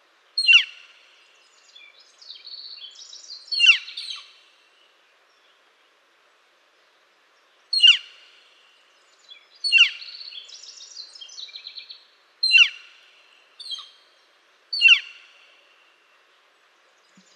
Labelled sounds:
Northern Flicker (Colaptes auratus)